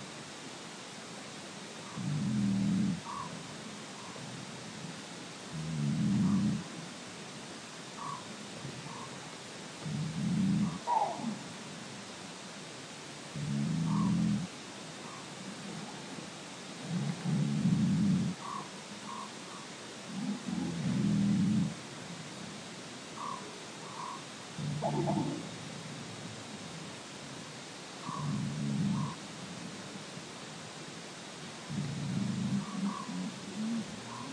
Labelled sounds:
African Scops Owl (Otus senegalensis)
- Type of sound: call